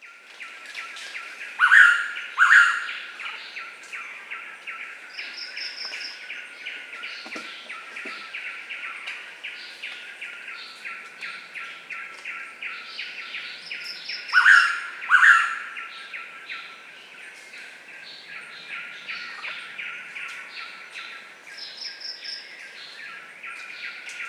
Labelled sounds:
Blue-winged Pitta (Pitta moluccensis)
- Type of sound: song
- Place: Ko Tarutao, Tarutao National Marine Park, Thailand
- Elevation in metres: 60
- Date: 2016-04-17 06:30